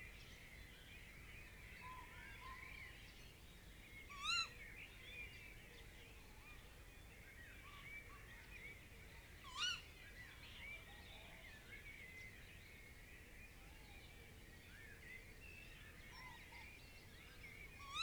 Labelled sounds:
Little Owl (Athene noctua)